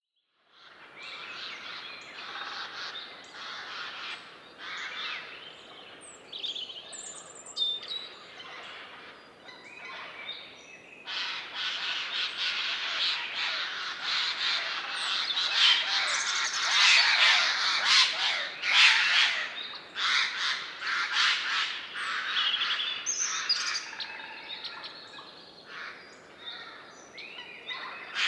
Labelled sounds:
Eurasian Jay (Garrulus glandarius)
- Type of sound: call
- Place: Sierra de Cazorla Comarca (near Cazorla), Jaén, Andalucía, Spain
- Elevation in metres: 1400
- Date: 2018-04-18 09:00
- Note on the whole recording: Variety of calls from a flock moving through the forest